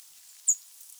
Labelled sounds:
American Tree Sparrow (Spizelloides arborea)
- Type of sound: flight call
- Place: Boulder, Colorado, United States
- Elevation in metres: 1600
- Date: 2016-02-14 15:10
- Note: American Tree Sparrow flight call. Bird flushing from a Russian Olive at Walden Ponds